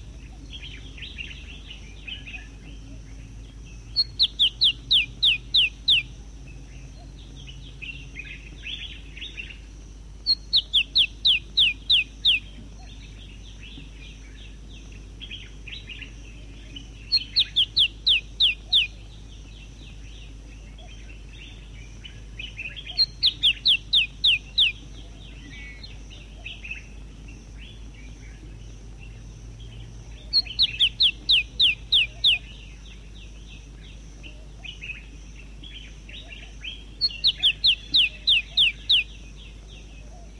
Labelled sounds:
Splendid Sunbird (Cinnyris coccinigastrus)
- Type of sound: song